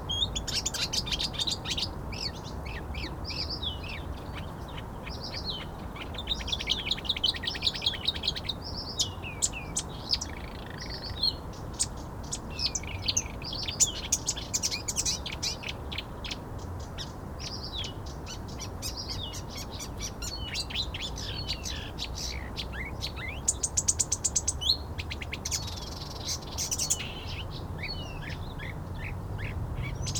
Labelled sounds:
Marsh Warbler (Acrocephalus palustris)
- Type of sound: song